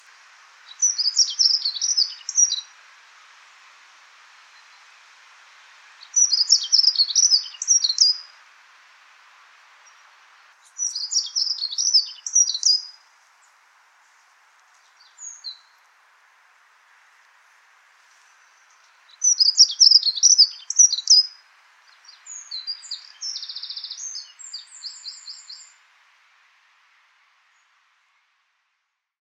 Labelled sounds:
Dunnock (Prunella modularis)
- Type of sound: song
- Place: Genneper Parken, Eindhoven, Noord-Brabant, Netherlands
- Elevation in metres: 20
- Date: 2024-03-02 10:56